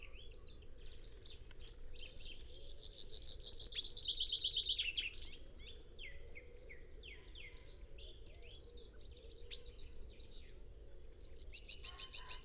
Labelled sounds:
Yellowhammer (Emberiza citrinella)
- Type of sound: song
- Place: Ryedale District (near West Lutton), North Yorkshire, England, United Kingdom
- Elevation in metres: 90
- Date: 2014-03-24 06:07